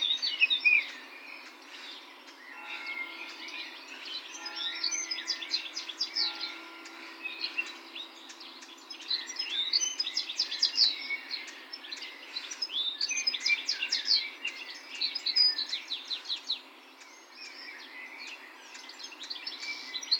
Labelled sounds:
European Goldfinch (Carduelis carduelis)